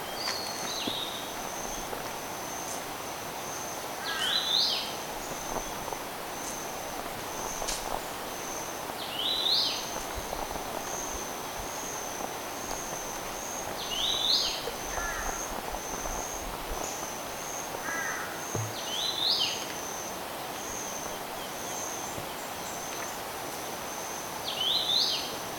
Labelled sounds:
Taiwan Yuhina (Yuhina brunneiceps)
- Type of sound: song